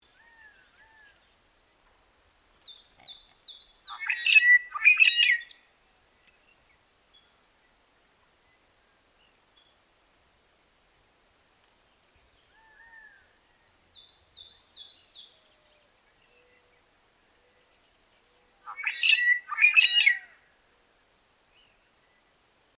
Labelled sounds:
Red-winged Blackbird (Agelaius phoeniceus)
- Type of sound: song
- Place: Cibola National Wildlife Refuge (near Cibola), La Paz County, Arizona, United States
- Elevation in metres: 70
- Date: 2020-04-17 06:00